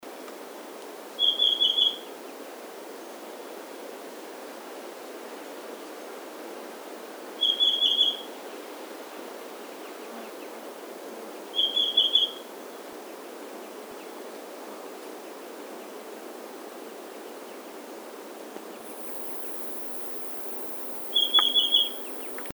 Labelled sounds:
White-spectacled Warbler (Phylloscopus intermedius)
- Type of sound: call
- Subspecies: zosterops
- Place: Mt Bidoup peak, Vietnam
- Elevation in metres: 2200
- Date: 2014-03-05 16:46